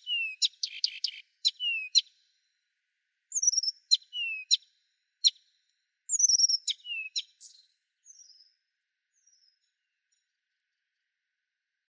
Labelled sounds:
Blyth's Reed Warbler (Acrocephalus dumetorum)
- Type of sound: song